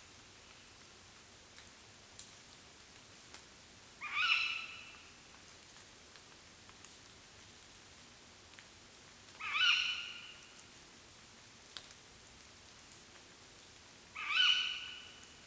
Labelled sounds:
Tawny Owl (Strix aluco)